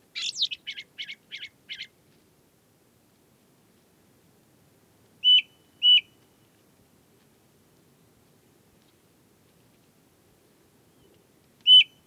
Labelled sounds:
Ring Ouzel (Turdus torquatus)
- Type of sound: song